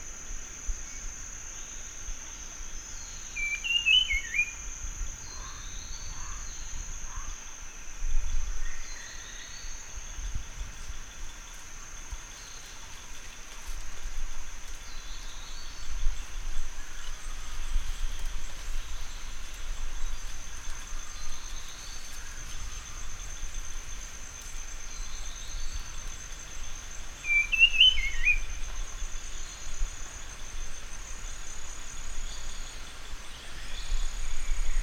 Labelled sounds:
Rufous-throated Fulvetta (Schoeniparus rufogularis)
- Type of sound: song